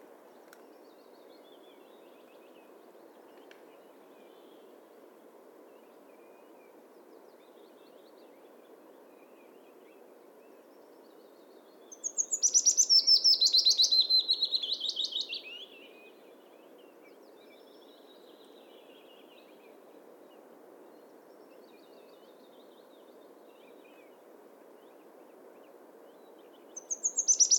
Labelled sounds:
Willow Warbler (Phylloscopus trochilus)
- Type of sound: song